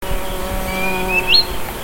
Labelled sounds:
Peruvian Tyrannulet (Zimmerius viridiflavus)
- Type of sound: song
- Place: Cerros del Sira, Peru
- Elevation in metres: 1700
- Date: 2010-08-16 11:40
- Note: Part of a much longer sequence